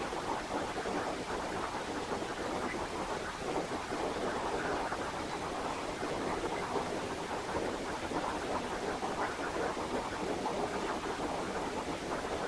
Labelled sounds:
Semicollared Flycatcher (Ficedula semitorquata)